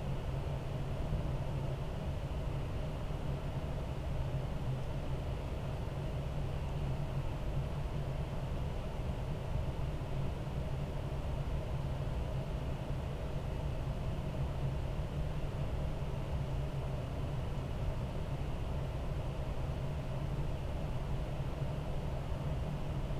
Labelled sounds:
Tawny Owl (Strix aluco)
- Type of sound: call